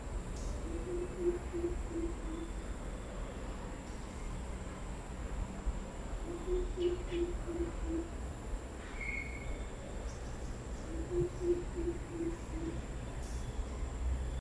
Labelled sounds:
Greater Coucal (Centropus sinensis)
- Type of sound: call
- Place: Stapok area of Batu Kawa, Bahagian Kuching, Sarawak, Malaysia
- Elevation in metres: 20
- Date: 2019-12-17 09:21
- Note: Bird as usual was calling from dense undergrowth